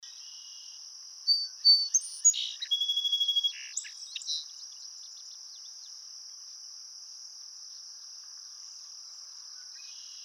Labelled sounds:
Song Sparrow (Melospiza melodia)
- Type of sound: song
- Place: Hisle Park, United States
- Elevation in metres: 300
- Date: 2016-07-10 08:00
- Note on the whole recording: Editing: High-pass filter, cutoff frequency 1kHz Equipment: Olympus WS-822 digital recorder with Wildtronics Mono amplified parabolic microphone